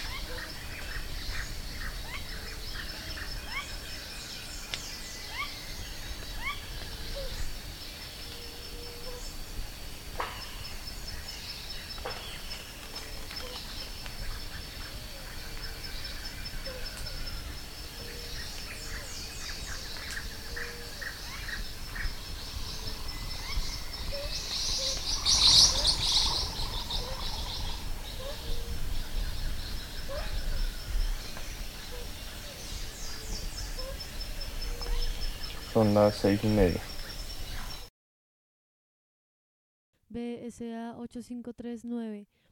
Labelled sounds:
Spectacled Parrotlet (Forpus conspicillatus)